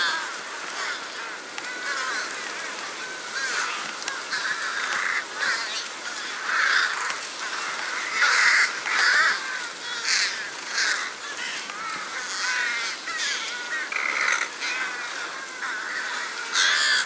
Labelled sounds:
American Crow (Corvus brachyrhynchos)
- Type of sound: call